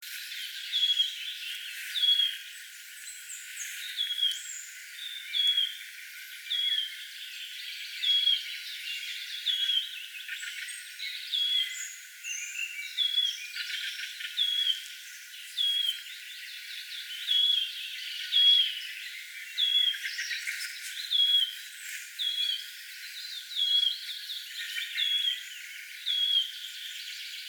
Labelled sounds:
Wood Warbler (Phylloscopus sibilatrix)
- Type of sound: alarm call
- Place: Cheboksary, gorod Cheboksary, Республика Чувашская - Чувашия, Russian Federation
- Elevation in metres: 190
- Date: 2014-05-26 19:00